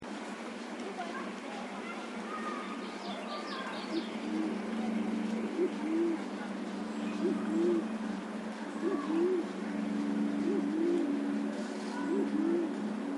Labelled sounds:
Band-tailed Pigeon (Patagioenas fasciata)
- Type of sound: song
- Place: Huntington Library and Botanical Gardens, Los Angeles Cty., California, United States
- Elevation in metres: 200
- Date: 2012-06-29 12:30